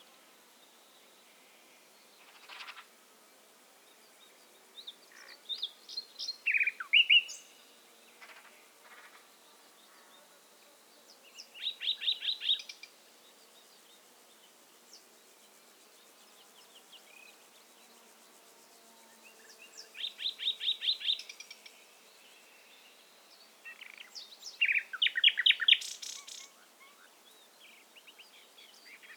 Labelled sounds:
Common Nightingale (Luscinia megarhynchos)
- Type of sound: song